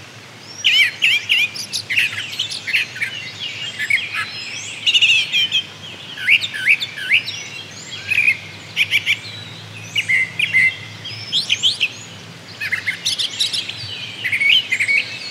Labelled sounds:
Brown Thrasher (Toxostoma rufum)
- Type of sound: song